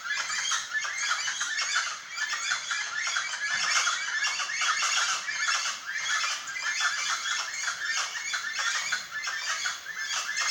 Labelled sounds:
Grey-headed Chachalaca (Ortalis cinereiceps)
- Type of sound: alarm call
- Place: El Valle de Antón, Coclé Province, Panama
- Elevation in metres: 600
- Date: 2021-02-14 11:32
- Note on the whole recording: Alerted by an adult White Hawk perched nearby, these chachalacas called for more than 6 minutes (I started recording about 15 seconds after they started calling). They stopped calling immediately when the hawk flew about 25 m downhill to another perch